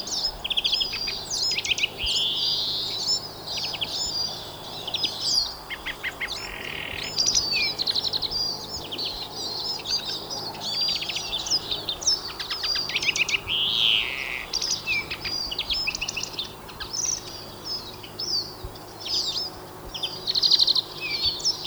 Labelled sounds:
European Greenfinch (Chloris chloris)
- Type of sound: song